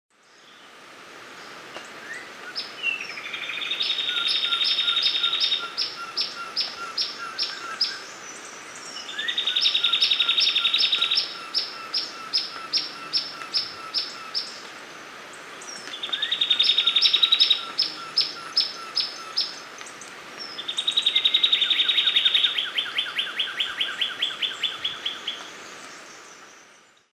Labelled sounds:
Sepia-brown Wren (Cinnycerthia olivascens)
- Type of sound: call, duet
- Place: Esmeraldas: El Cristal Alto, Río Pachamama valley, Ecuador
- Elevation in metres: 1250